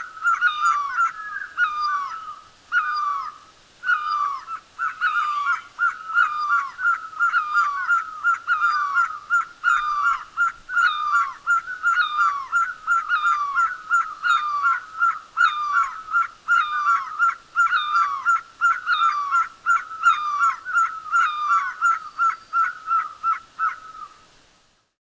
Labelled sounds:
Great Barbet (Psilopogon virens)
- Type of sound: song